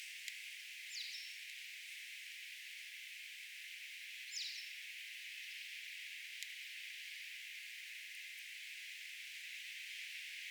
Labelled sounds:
White Wagtail (Motacilla alba)
- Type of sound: call
- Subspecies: baicalensis
- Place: Rechka Mishiha village at Baikal Ringing Station, Tankhoy, Irkutsk, Russian Federation
- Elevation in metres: 461
- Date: 2018-05-27 10:27